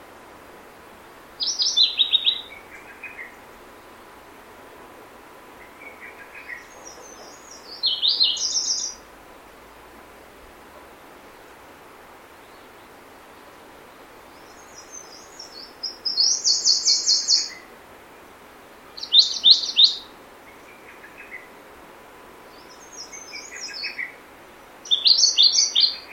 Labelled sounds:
Martens's Warbler (Phylloscopus omeiensis)
- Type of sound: song
- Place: Longcanggou, Yingjing, Sichuan, China
- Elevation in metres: 1800
- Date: 2015-06-09 16:30